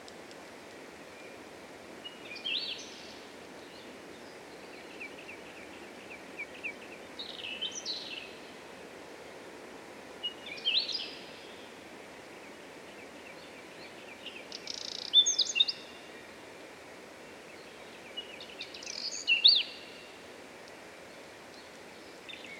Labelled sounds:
Whinchat (Saxicola rubetra)
- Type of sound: song